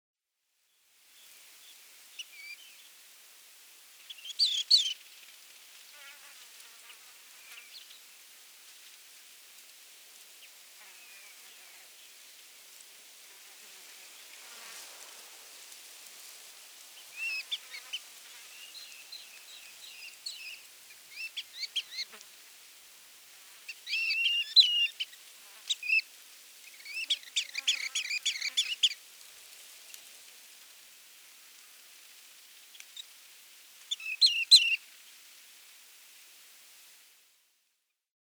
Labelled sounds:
Fulvous Babbler (Argya fulva)
- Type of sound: call
- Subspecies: maroccana
- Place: Aousserd road, Western Sahara, Morocco
- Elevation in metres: 287
- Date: 2014-03-05 13:30